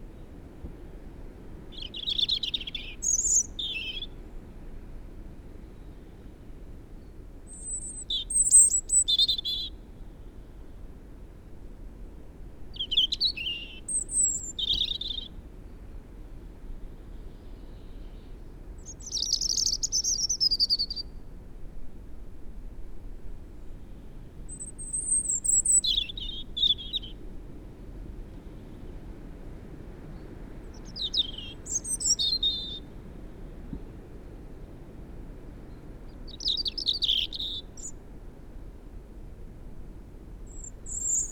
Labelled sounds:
European Robin (Erithacus rubecula)
- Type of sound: song